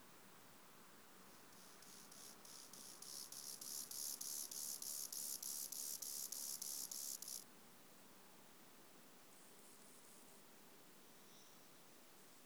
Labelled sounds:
Chorthippus mollis
- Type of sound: calling song